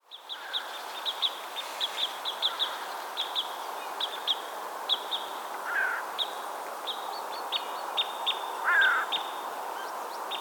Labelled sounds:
Parrot Crossbill (Loxia pytyopsittacus)
- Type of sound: flight call
- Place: Porvarinlahti, Helsinki, Uusimaa, Finland
- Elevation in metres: 0
- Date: 2020-10-24 09:30
- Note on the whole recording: Call type 21. A flock of five birds. Thanks to Julien Rochefort for confirming the id